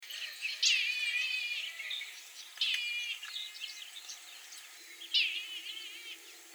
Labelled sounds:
Brahminy Kite (Haliastur indus)
- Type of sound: flight call
- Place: Verna IDC, South Goa, Goa, India
- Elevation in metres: 80
- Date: 2020-10-19 09:00